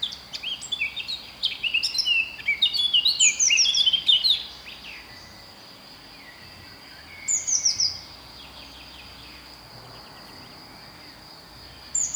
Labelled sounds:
Eurasian Blackcap (Sylvia atricapilla)